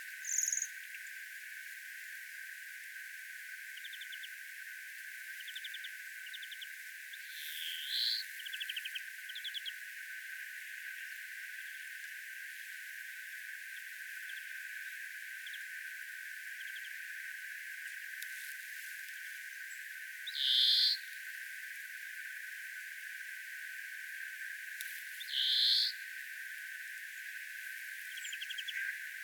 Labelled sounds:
European Greenfinch (Chloris chloris)
- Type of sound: song